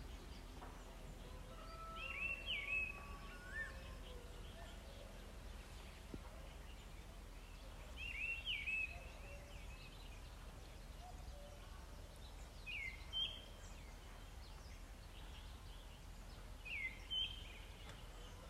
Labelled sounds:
Grey-winged Blackbird (Turdus boulboul)